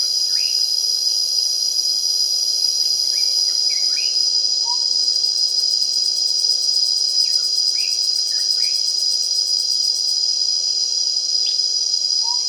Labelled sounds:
Black-fronted Bushshrike (Chlorophoneus nigrifrons)
- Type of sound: call